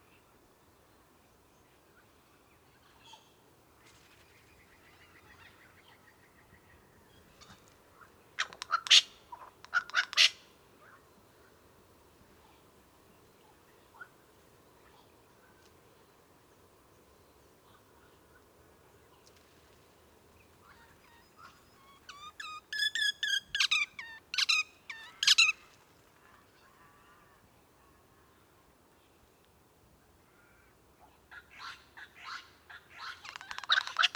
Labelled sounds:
Little Wattlebird (Anthochaera chrysoptera)